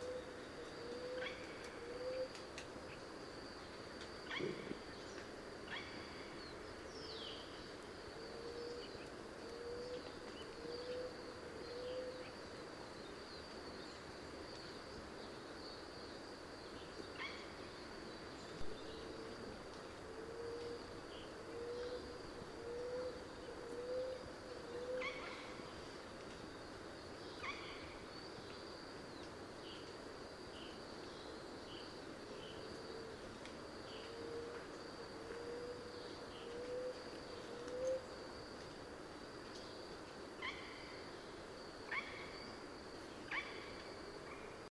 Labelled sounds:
Pacific Emerald Dove (Chalcophaps longirostris)
- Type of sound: song